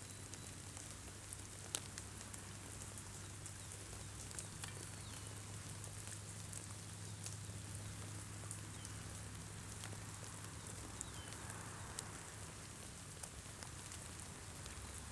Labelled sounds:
Willow Tit (Poecile montanus)